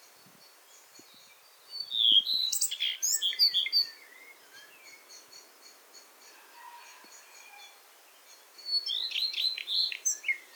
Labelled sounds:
Common Redstart (Phoenicurus phoenicurus)
- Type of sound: song